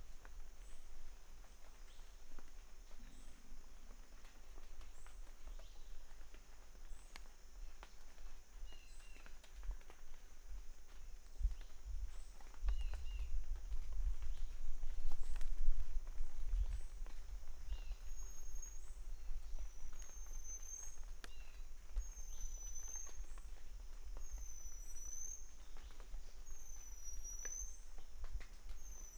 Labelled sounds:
Andean Laniisoma (Laniisoma buckleyi)